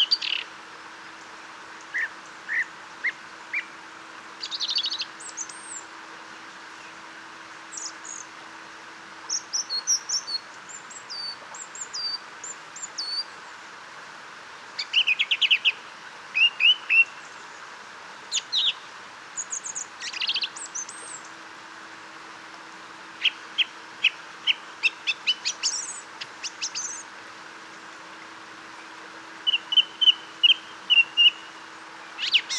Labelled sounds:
Song Thrush (Turdus philomelos)
- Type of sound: song